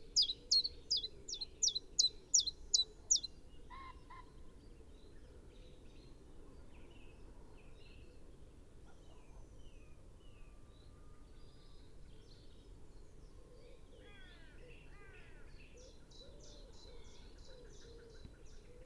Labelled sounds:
Common Chiffchaff (Phylloscopus collybita)
- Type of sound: song